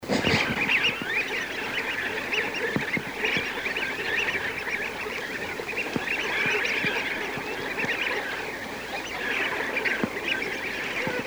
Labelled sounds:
Chiloe Wigeon (Mareca sibilatrix)
- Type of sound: call
- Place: Santa Cruz: meseta between Lago Cardiel and Lago Stroebel, Argentina
- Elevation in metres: 935
- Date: 1984-02-16